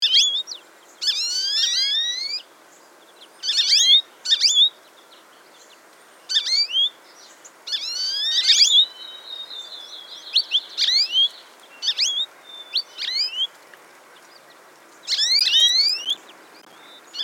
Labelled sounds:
American Goldfinch (Spinus tristis)
- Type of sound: call
- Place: Grey Cloud Dunes SNA, Washington, Minnesota, United States
- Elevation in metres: 220
- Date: 2014-04-18 10:30
- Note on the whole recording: Several unseen birds calling from within a dense thicket a the edge of prairie. Several times during the recording the microphone was redirected away from this target birds. Recorded with homemade parabolic reflector and Sony PCM-M10. Sunny and cool. HPF